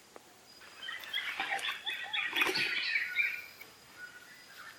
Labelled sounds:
White-fronted Nunbird (Monasa morphoeus)
- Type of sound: song
- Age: adult
- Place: Sinop, Mato Grosso, Estrada Clotilde, Brazil
- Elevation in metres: 380
- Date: 2022-09-17 7:35
- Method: in the hand